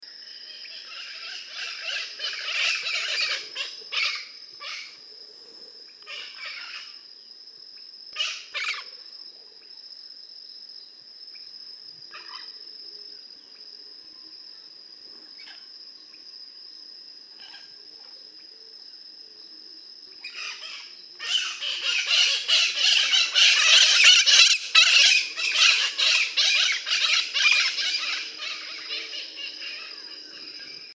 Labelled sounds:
Mitred Parakeet (Psittacara mitratus)
- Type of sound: call
- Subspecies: mitratus
- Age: adult
- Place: Refugio Volcanes, Samaipata, Florida, Santa Cruz Department, Bolivia
- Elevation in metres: 1000
- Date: 2021-11-23 06:40
- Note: perched and in flight; a half dozen birds in a small flock in forest